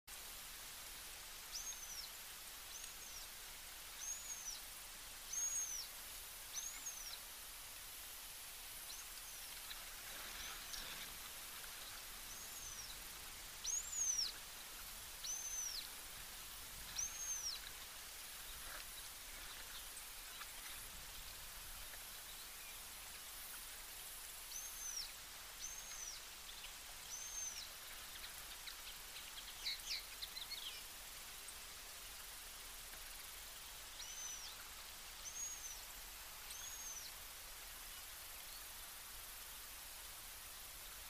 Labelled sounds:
Montagu's Harrier (Circus pygargus)
- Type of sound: call
- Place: bollullos par del condado, huelva, andalucía, Spain
- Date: 2016-06-25